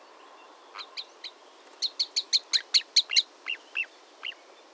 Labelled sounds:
Green Sandpiper (Tringa ochropus)
- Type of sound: alarm call, call
- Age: adult
- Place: Gmina Wyry (near Wyry), mikołowski, śląskie, Poland
- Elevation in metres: 260
- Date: 2020-05-19 18:28
- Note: Fish ponds in the forest, high pass filter 300 Hz 48 dB, ZOOM H1n